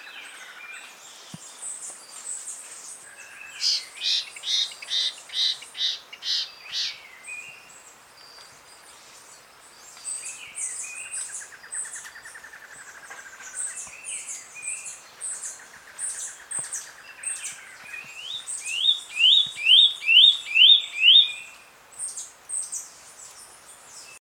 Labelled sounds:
Scrub Greenlet (Hylophilus flavipes)